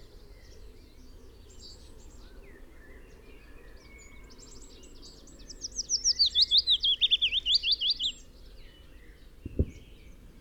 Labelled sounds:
Willow Warbler (Phylloscopus trochilus)
- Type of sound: song